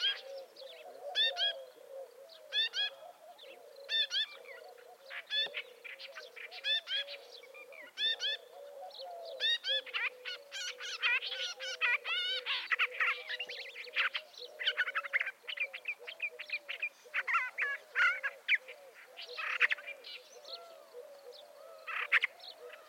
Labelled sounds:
Basra Reed Warbler (Acrocephalus griseldis)
- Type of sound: song